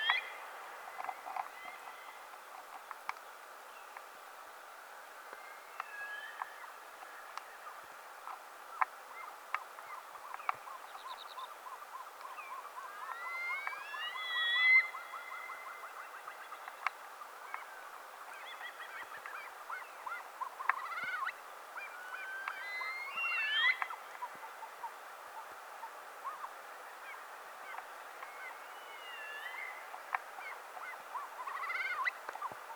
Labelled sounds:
Altai Snowcock (Tetraogallus altaicus)